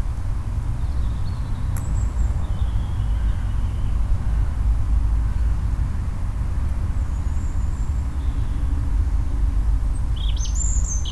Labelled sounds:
European Robin (Erithacus rubecula)
- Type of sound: song